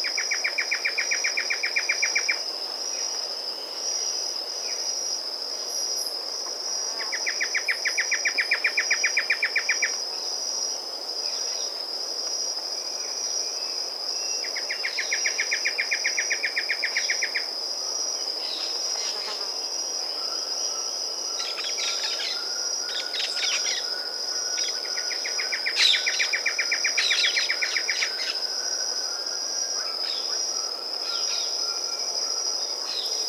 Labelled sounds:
Black-hooded Antwren (Formicivora erythronotos)
- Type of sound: song